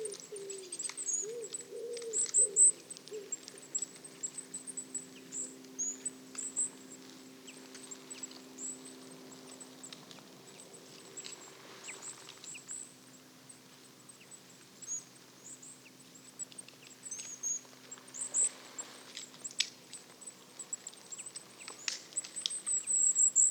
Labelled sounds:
Goldcrest (Regulus regulus)